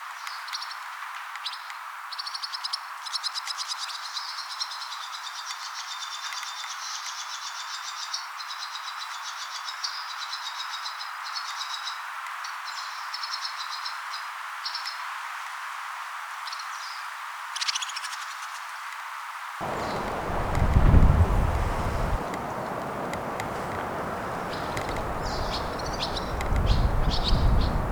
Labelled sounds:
Barn Swallow (Hirundo rustica)
- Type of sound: song
- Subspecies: tytleri
- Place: Rechka Mishiha village at Baikal Ringing Station, Tankhoy, Irkutsk, Russian Federation
- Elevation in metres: 461
- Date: 2018-05-27 10:40